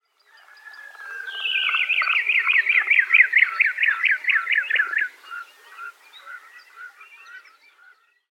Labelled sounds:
Brown-crowned Tchagra (Tchagra australis)
- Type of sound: call
- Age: adult
- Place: Ditsobotla Local Municipality (near Dupperspos), Southern DC, North West, South Africa
- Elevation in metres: 1400
- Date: 2021-10-23 05:30
- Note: Calling from scattered thorn trees. Wind noise reduced